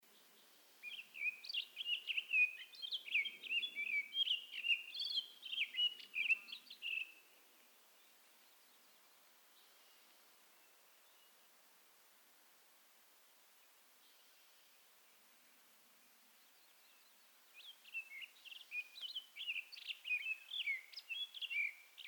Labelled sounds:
Townsend's Solitaire (Myadestes townsendi)
- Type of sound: song
- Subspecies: townsendi
- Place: Bluff Lake, San Bernardino Mountains, San Bernardino, California, United States
- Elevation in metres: 2250
- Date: 2001-05-22 19:30
- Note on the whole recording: near Bluff Lake on 2N17; vesper song